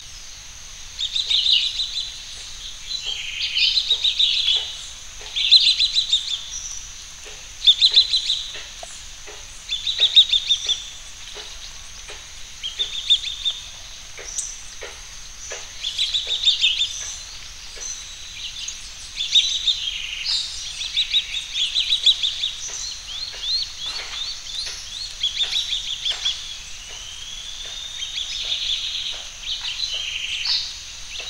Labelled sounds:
Swallow-tailed Kite (Elanoides forficatus)
- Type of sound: call
- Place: Casa Maria, Carabobo 700 -, Venezuela
- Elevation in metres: 750
- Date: 2003-07-23 09:00